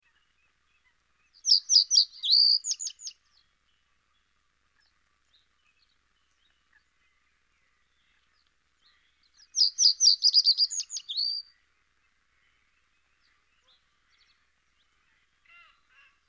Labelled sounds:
Common Reed Bunting (Emberiza schoeniclus)
- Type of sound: song
- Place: Ryholm, Västergötland, Sweden
- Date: 2007-03-30